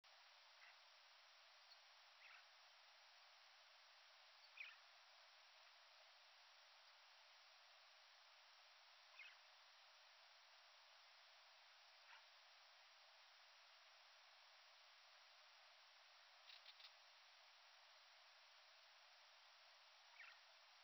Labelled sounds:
Princess Parrot (Polytelis alexandrae)
- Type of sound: alarm call, call
- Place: Gibson Desert North, Shire of East Pilbara, Western Australia, Australia
- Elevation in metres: 320
- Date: 2018-10-02 03:00
- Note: Overnight recording using acoustic SM4 automated unit. Recorder was strapped to tree trunk in mosaic habitat of mature she-oak and old growth spinifex. Brief capture of 5 Princess Parrot calls. Wingbeats can be heard as birds arrive (cropped out of this clip) but then birds seem stationary. Party of 4 Princess Parrot was seen at my campsite the following morning at dawn and there had been several sightings of small flocks in the week before. Confident ID